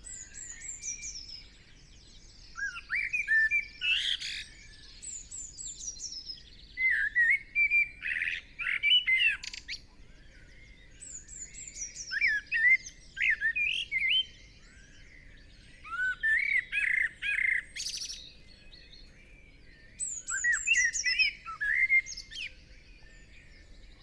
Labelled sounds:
Common Blackbird (Turdus merula)
- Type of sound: song